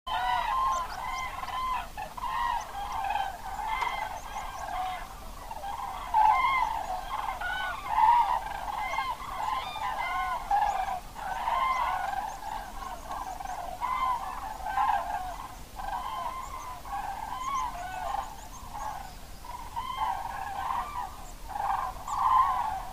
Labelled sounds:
Common Crane (Grus grus)
- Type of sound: flight call
- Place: doñana visitable, sevilla, andalucía, Spain
- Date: 2016-12-29
- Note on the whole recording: Grabado en zona de marisma abierta con algunos tarays y praderas de almajo